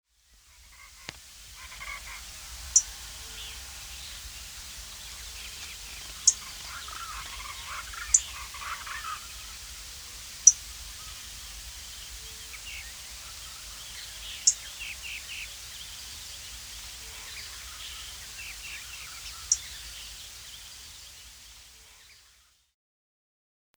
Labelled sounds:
Tocuyo Sparrow (Arremonops tocuyensis)
- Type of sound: call
- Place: Parque Nacional Yacambú, Lara, Venezuela
- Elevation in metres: 800
- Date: 2006-11-04 7:30